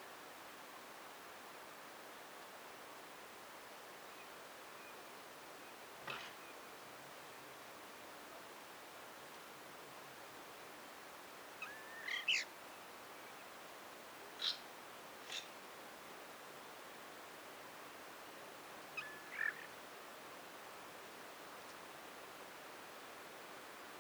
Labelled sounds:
Common Starling (Sturnus vulgaris)
- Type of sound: song